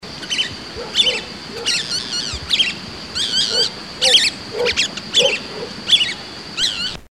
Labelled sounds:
Boat-billed Flycatcher (Megarynchus pitangua)
- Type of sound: song
- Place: Córrego Bebedouro, Patrocínio, Minas Gerais state, Brazil
- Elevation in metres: 1000
- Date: 2007-10-31 10:00